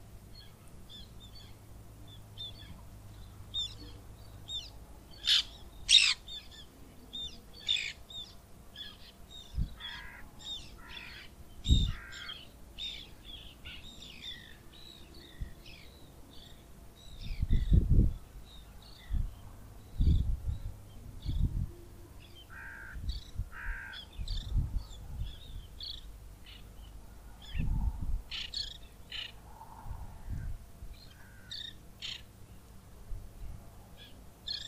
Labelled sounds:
White-winged Tern (Chlidonias leucopterus)
- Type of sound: begging call, flight call
- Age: adult, juvenile
- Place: Biebrza River Valley, Zabiele, Poland
- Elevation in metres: 110
- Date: 2022-07-30 06:00
- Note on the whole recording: Recording was denoised; flock of adults and juveniles